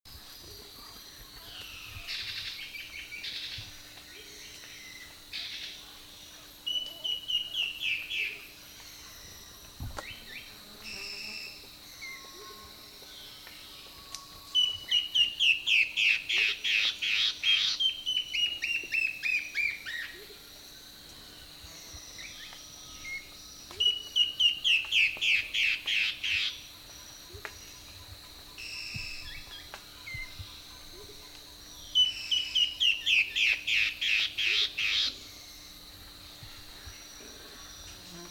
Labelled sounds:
Guianan Warbling Antbird (Hypocnemis cantator)